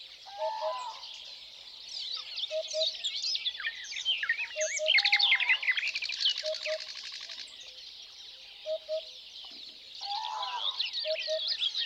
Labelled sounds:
Eurasian Hoopoe (Upupa epops)
- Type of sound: song